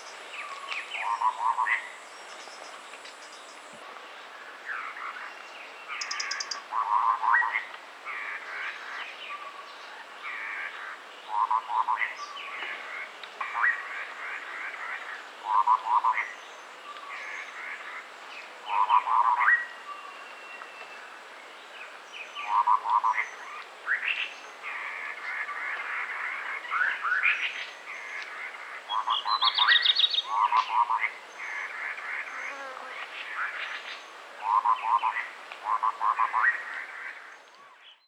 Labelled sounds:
White-browed Scimitar Babbler (Pomatorhinus schisticeps)
- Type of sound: call